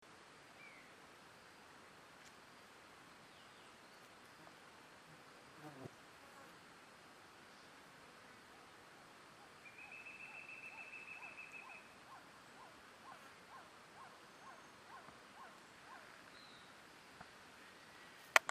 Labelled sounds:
Western Fire-eye (Pyriglena maura)
- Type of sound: song
- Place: Porto Estrela, Mato Grosso, Brazil
- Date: 2017-08-02 09:00